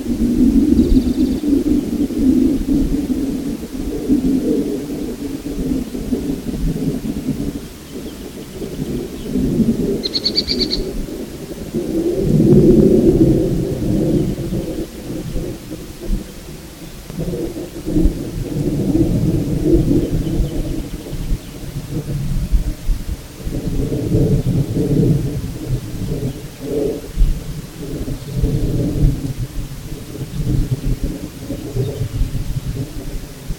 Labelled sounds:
Lesser Spotted Woodpecker (Dryobates minor)
- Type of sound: song